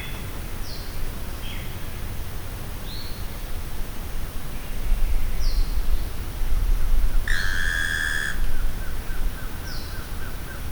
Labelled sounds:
Southern Bentbill (Oncostoma olivaceum)
- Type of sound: song